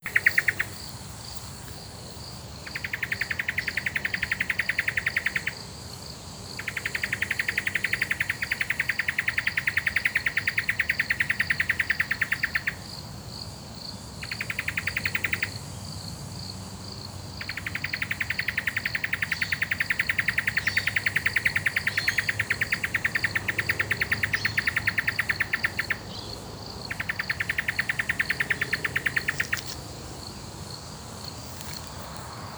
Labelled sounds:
Lewin's Honeyeater (Meliphaga lewinii)
- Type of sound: song
- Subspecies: lewinii
- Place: Aspley, Brisbane City, Queensland, Australia
- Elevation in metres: 30
- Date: 2020-02-13 17:30